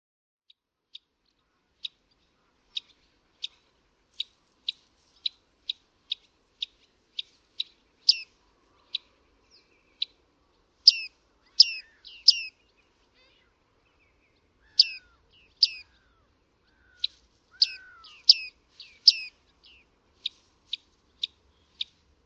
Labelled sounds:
Bearded Reedling (Panurus biarmicus)
- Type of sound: call
- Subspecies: biarmicus
- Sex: female
- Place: Höganäs, Skåne County, Sweden
- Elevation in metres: 0
- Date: 2013-08-25 19:00
- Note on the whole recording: Female calling from reedbed, other birds responding